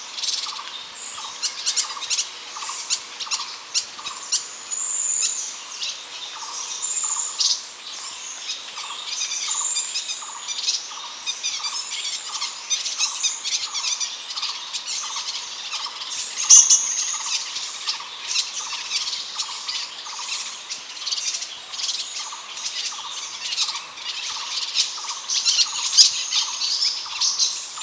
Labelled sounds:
Striated Yuhina (Staphida castaniceps)
- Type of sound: call
- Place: Chiang Mai, Amphoe Mueang Chiang Mai, Chang Wat Chiang Mai, Thailand
- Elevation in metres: 1100
- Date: 1986-01-22 14:30
- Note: Small flock in middle storey of evergreen forest at 1050m